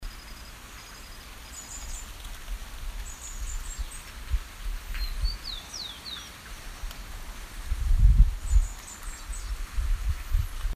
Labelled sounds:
Sooty Grassquit (Asemospiza fuliginosa)
- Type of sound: song
- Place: Saloá, Pernambuco, Brazil
- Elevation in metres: 900
- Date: 2022-05-04 08:03
- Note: The recording was amplified in 10dB and then compressed from a native .wav format. The bird was recorded in a densely vegetated area near a secondary forest edge